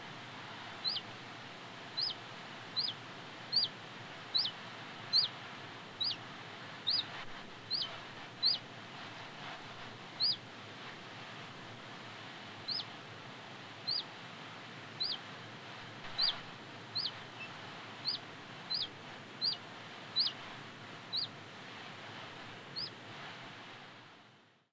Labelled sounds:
Common Chiffchaff (Phylloscopus collybita)
- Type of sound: call